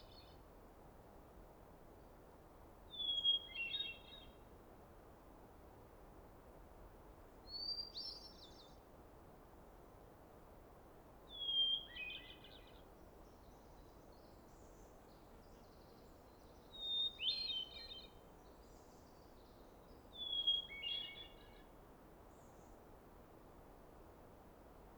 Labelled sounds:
Hermit Thrush (Catharus guttatus)
- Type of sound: song